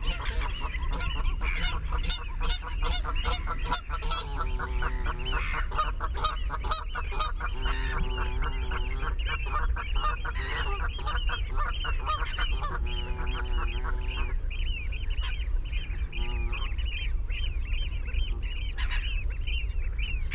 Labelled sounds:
Black-headed Gull (Chroicocephalus ridibundus)
- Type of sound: call